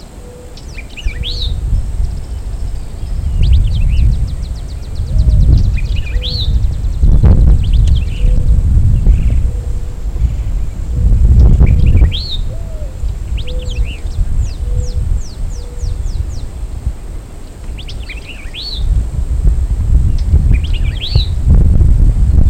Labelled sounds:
White-eyed Vireo (Vireo griseus)
- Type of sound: song